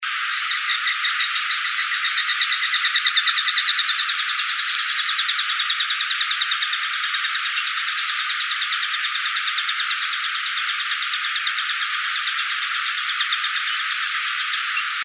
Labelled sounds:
Diademed Tapaculo (Scytalopus schulenbergi)
- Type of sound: song
- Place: Sta Cruz: at hgw 7, 2.8 km ESE Siberia, Bolivia
- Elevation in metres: 2970
- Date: 2023-01-27 16:05